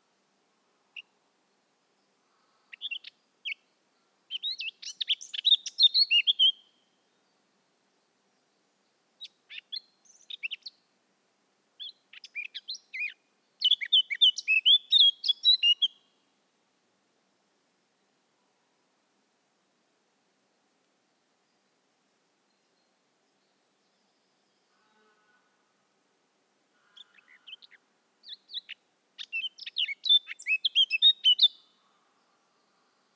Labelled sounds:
Eurasian Blackcap (Sylvia atricapilla)
- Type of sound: song